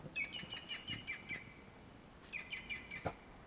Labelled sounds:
European Green Woodpecker (Picus viridis)
- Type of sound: call, flight call
- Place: Gmina Krzemieniewo (near Bojanice), leszczyński, Wielkopolskie, Poland
- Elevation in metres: 100
- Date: 2020-08-29 10:00
- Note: Small orchard in the village. Recorder Zoom H1N. No edit